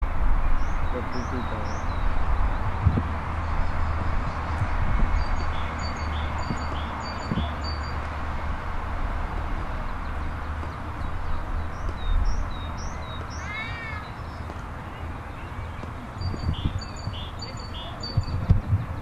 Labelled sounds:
Great Tit (Parus major)
- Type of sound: song
- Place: parque amate, sevilla, andalucía, Spain
- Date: 2014-03-04